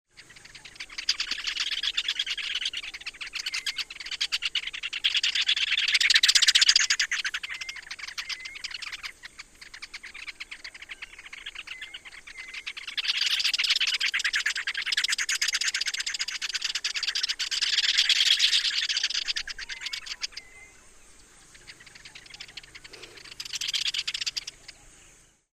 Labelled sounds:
Brown Babbler (Turdoides plebejus)
- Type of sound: call
- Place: North gate area Murchison falls NP, Uganda
- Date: 2022-06-15 17:30